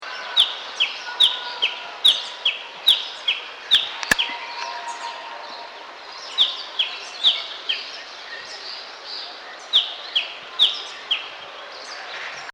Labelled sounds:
Scarlet-chested Sunbird (Chalcomitra senegalensis)
- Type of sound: alarm call
- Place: Ikoro site, Ruhengeri, Rwanda
- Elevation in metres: 1850
- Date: 2010-03-20 11:00
- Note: Response to playback of bird's own call